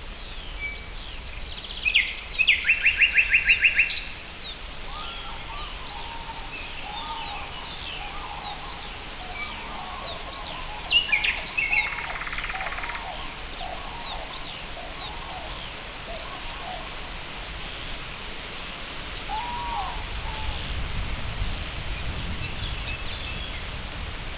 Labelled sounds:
Thrush Nightingale (Luscinia luscinia)
- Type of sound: song